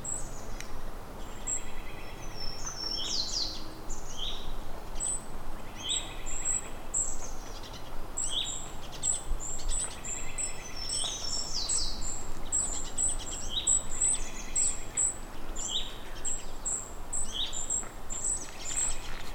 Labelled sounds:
Hutton's Vireo (Vireo huttoni)
- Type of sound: song